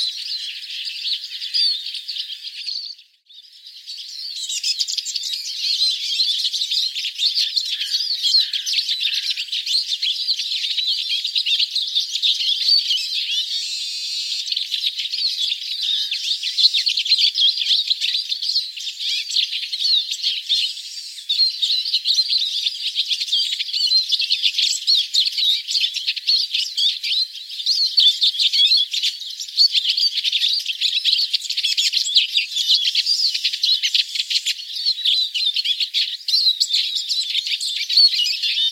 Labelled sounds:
Eurasian Siskin (Spinus spinus)
- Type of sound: song